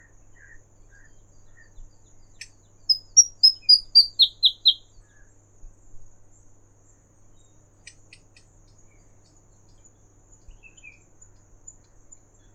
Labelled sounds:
Olive Sunbird (Cyanomitra olivacea)
- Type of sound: song
- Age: adult
- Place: Plot 41a, Garoda, Watamu, Kilifi County, Kenya
- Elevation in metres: 10
- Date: 2020-08-15 07:00
- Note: The bird was perched near the top of a tree c.7m tall singing. I managed to get the last phrase before it flew off - you can hear it 'pipping' as it flies away in the second half of the recording